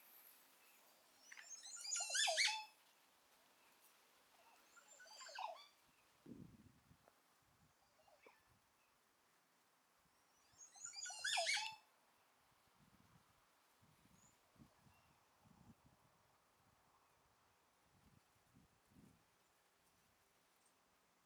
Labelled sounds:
Montezuma Oropendola (Psarocolius montezuma)
- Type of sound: song
- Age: adult
- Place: Sector Lago de Yojoa, Santa Cruz de Yojoa, Departamento de Cortés, Honduras
- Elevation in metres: 750
- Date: 2020-03-01 03:30
- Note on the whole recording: Grabado con TASCAM DR O5 y editado en audacity